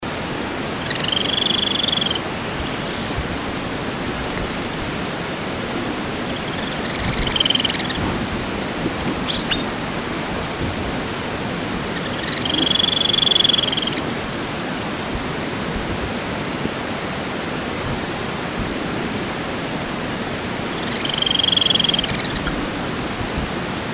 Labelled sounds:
Cordilleran Canastero (Asthenes modesta)
- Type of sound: song
- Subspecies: serrana
- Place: La Rioja: near Tres Piedras, Serranías del Famatina, Argentina
- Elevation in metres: 3140
- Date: 2019-11-03 08:32